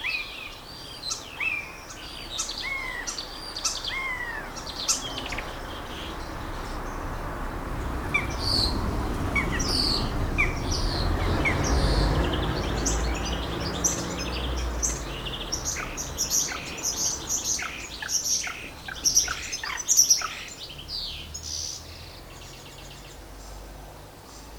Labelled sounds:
Common Starling (Sturnus vulgaris)
- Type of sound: call